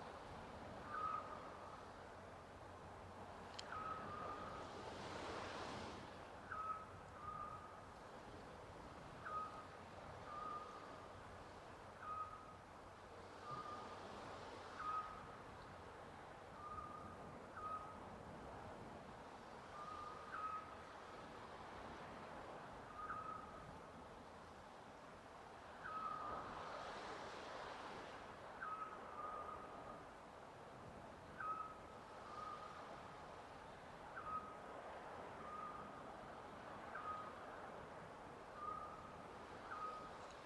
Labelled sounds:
Eurasian Scops Owl (Otus scops)
- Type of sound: song